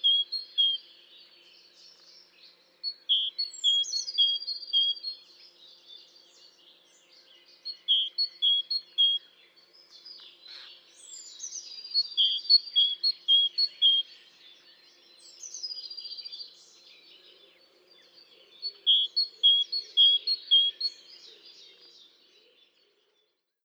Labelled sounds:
Great Tit (Parus major)
- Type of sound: song